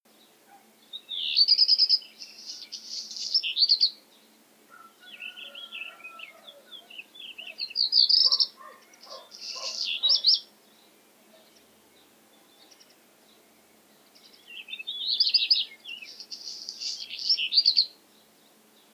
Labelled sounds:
Black Redstart (Phoenicurus ochruros)
- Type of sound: song
- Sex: male
- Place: Tierra de Barros (near Hornachos), Badajoz, Extremadura, Spain
- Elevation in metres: 550
- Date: 2020-03-25 07:00
- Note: High-pass 1000hz Normalized -6db Sound-trapped